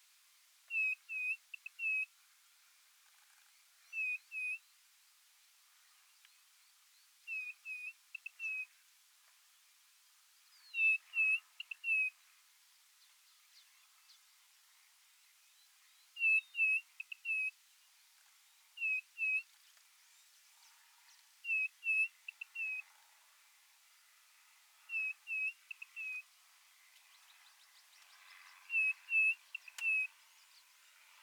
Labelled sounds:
Rufous-naped Lark (Mirafra africana)
- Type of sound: song
- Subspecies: athi
- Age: adult
- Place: Near Mokoyeti River, Nairobi National Park, Nairobi County, Kenya
- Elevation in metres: 1700
- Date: 2020-06-12 10:15
- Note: Same bird as XC774558, singing on roadside bank in savannah. Recording extracted from camera video. High pass filters applied to reduce camera noise using Audacity